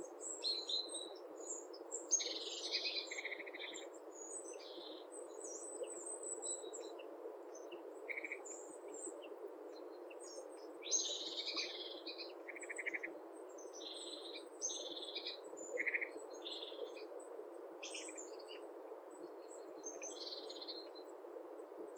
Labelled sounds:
Great Tit (Parus major)